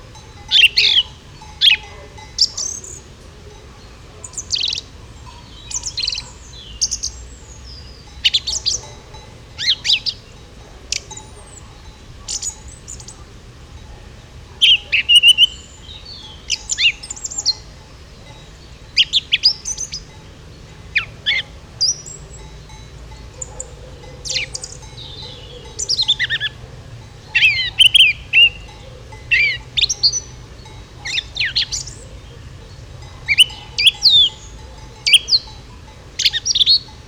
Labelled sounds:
Song Thrush (Turdus philomelos)
- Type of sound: song